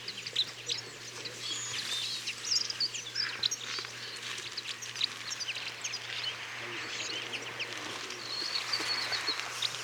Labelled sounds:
Red Crossbill (Loxia curvirostra)
- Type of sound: flight call
- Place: Carolles, Manche, Normandie, France
- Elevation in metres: 40
- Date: 2021-10-23 09:00